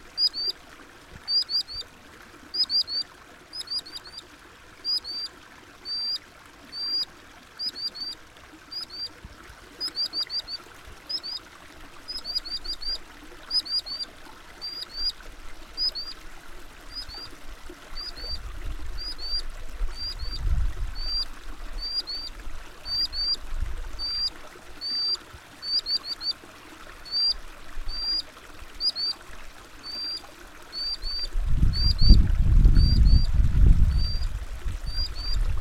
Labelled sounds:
Common Sandpiper (Actitis hypoleucos)
- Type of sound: alarm call